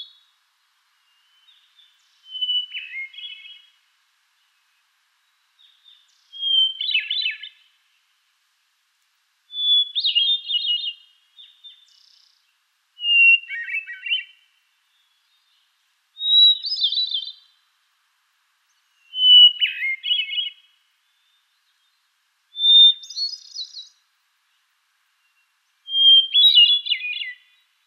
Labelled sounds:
Hermit Thrush (Catharus guttatus)